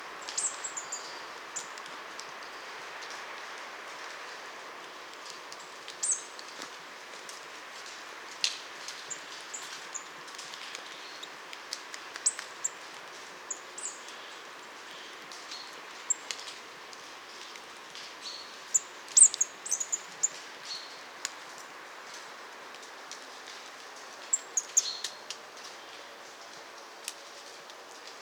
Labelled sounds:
Marsh Tit (Poecile palustris)
- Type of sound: call, flight call
- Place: Dampierre-en-Yvelines, Yvelines, Île-de-France, France
- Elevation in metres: 100
- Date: 2020-01-25 09:00